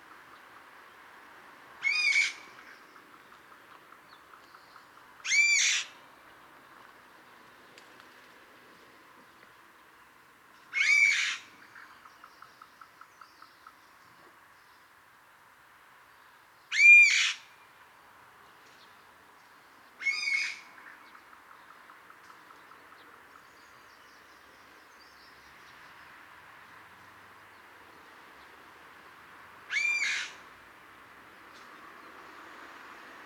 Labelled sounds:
Chinese Bamboo Partridge (Bambusicola thoracicus)